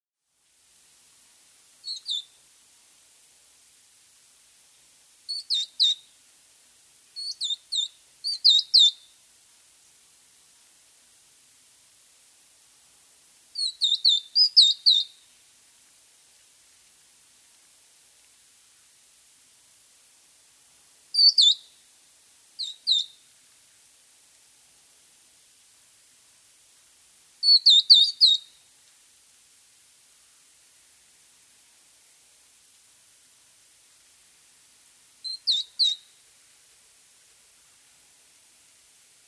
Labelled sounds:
Verdin (Auriparus flaviceps)
- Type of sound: song
- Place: Montosa Canyon, Santa Cruz County, Arizona, United States
- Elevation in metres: 1300
- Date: 2022-02-11 07:25